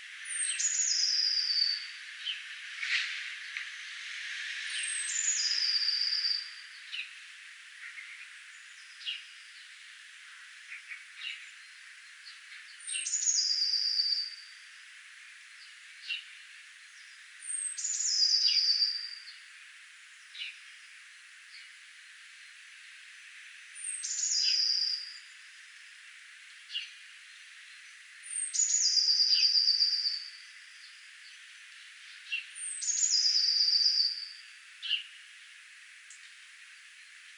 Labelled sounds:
Eurasian Blue Tit (Cyanistes caeruleus)
- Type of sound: song